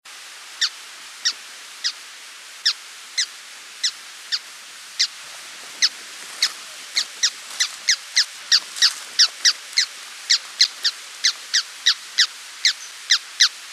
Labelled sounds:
Yellow-chinned Spinetail (Certhiaxis cinnamomeus)
- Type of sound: call, song, subsong
- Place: Rio Araguaia, Parque Estadual do Cantão, Pium, Tocantins, Brazil
- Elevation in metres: 165
- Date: 1999-09-27 10:30